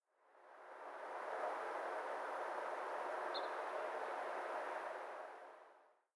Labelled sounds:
Ortolan Bunting (Emberiza hortulana)
- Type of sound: nocturnal flight call
- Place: Poznań, Poznań, wielkopolskie, Poland
- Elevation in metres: 90
- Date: 2019-08-24 03:25
- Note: Plik call recorded by night. High Pass Filter (36dB/500Hz)